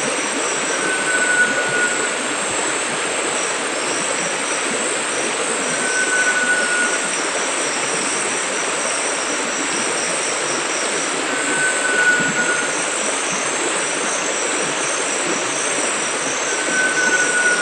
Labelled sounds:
Sunbittern (Eurypyga helias)